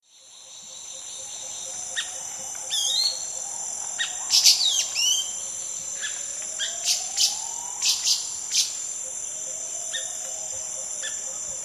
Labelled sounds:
Streaked Bulbul (Ixos malaccensis)
- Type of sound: song
- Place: Panti Bird Sanctuary, Johor, Malaysia
- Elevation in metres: 30
- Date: 2018-09-30 09:00